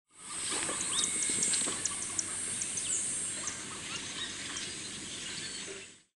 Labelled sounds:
Lavender Waxbill (Glaucestrilda caerulescens)
- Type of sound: call
- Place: Janjanbureh, Janjanbureh, Central River, Gambia
- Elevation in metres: 10
- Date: 2018-06-22 17:00
- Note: Short staccato calls of a small group